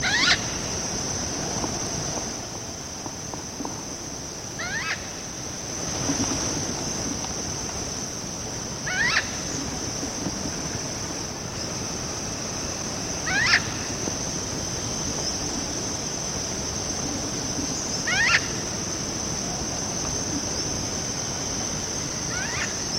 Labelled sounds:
Eclectus Parrot (Eclectus roratus)
- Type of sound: call
- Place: Halmahera; near Domato [Kali Batu Putih], Indonesia
- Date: 1987-07-27
- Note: Previously published on AVoCet as AV5088. Certainty: slightly less than 100%. ID determined by: not specifically indicated; recordist normally sees birds recorded and indicates if any question. GPS: estimate from Google Earth